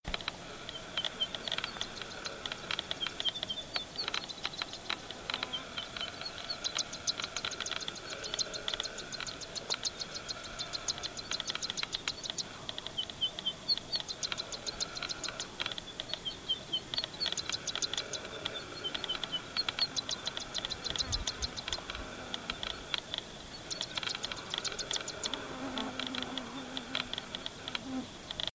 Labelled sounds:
Cloud Cisticola (Cisticola textrix)
- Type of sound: flight call
- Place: Somerset East, Western District, Eastern Cape, South Africa
- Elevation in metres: 700
- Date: 2015-01-21 10:00
- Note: Bird heard calling overhead very high up in the sky